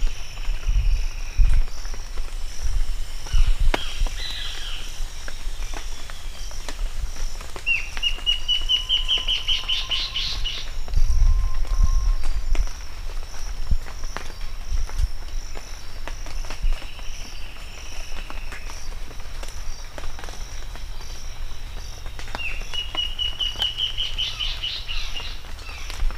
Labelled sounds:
Rondonia Warbling Antbird (Hypocnemis ochrogyna)
- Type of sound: song